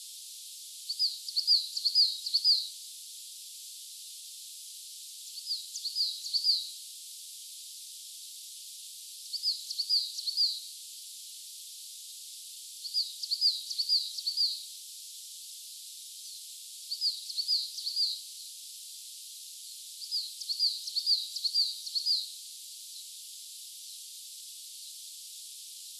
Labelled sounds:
Coal Tit (Periparus ater)
- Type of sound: song